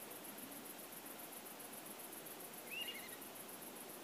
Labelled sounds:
Water Rail (Rallus aquaticus)
- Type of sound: nocturnal flight call
- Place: Arrondissement de la Flèche (near Juigné-sur-Sarthe), Sarthe, Pays de la Loire, France
- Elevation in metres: 30
- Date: 2021-08-17 22:45
- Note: Shotgun microphone. Single call of a Stone Curlew?